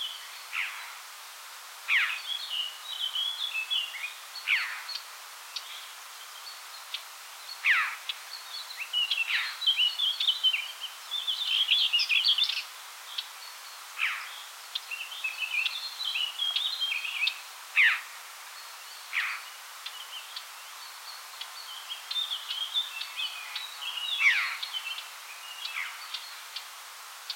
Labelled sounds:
Red-billed Chough (Pyrrhocorax pyrrhocorax)
- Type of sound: call